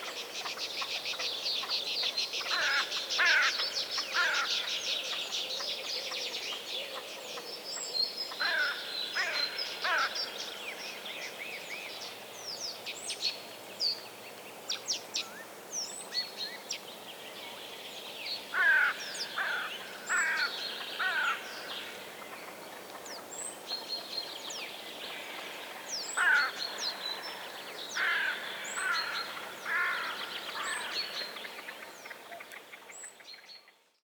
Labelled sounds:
Common Reed Bunting (Emberiza schoeniclus)